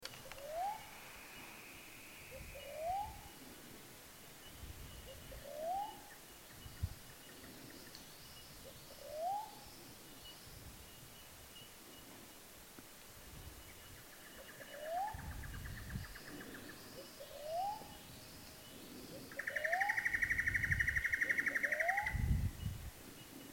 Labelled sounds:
Brown Cuckoo-Dove (Macropygia phasianella)
- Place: Kenilworth, Sunshine Coast Regional, Queensland, Australia
- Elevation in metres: 140
- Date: 2021-04-15 11:00
- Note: A bird calling from forest in a gully